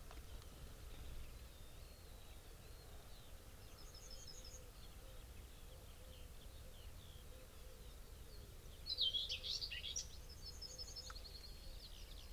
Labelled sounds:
Common Whitethroat (Curruca communis)